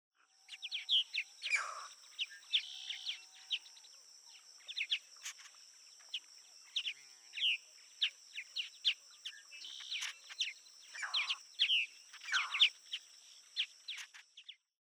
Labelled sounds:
Green Heron (Butorides virescens)
- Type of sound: call
- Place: Viera Wetlands, Florida, United States
- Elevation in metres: 10
- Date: 2013-06-27 06:35